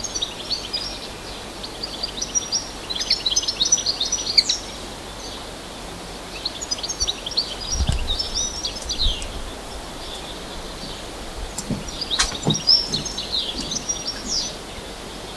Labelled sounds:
European Goldfinch (Carduelis carduelis)
- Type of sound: song